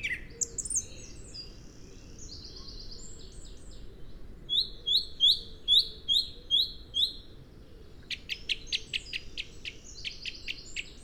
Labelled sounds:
Song Thrush (Turdus philomelos)
- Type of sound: song